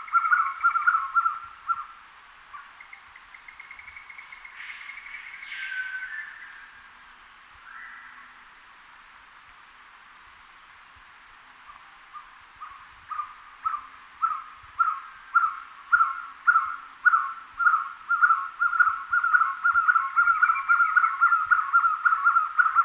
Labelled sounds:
Amazonian Trogon (Trogon ramonianus)